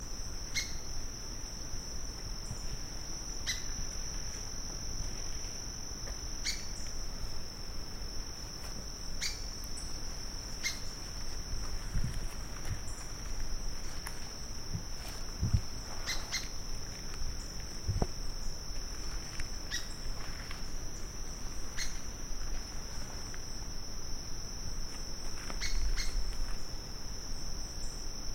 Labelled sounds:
White-throated Spadebill (Platyrinchus mystaceus)
- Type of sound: call
- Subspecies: zamorae
- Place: Reserva Forestal El Zarza, Provincia de Zamora Chinchipe, Ecuador
- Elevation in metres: 1600
- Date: 2020-01-29 09:52